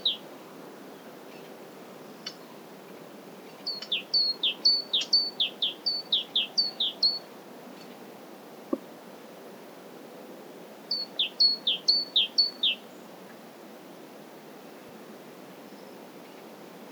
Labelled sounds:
Great Tit (Parus major)
- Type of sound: song